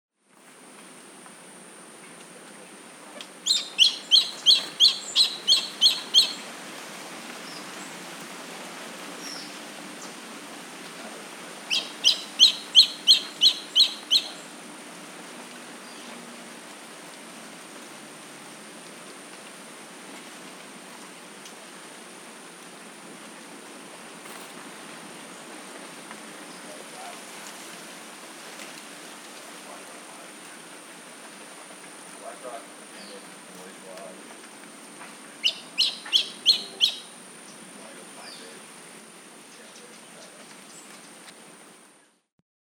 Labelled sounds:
Northern Jacana (Jacana spinosa)
- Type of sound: call
- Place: Cosamaloapan de Carpio, Veracruz, Mexico
- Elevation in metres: 10
- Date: 2017-12-21 14:00